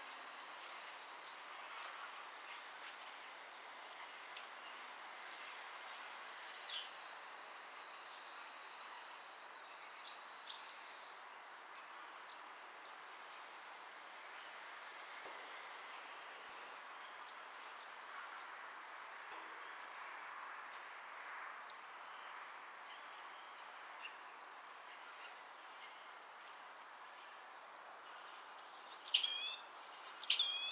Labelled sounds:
Great Tit (Parus major)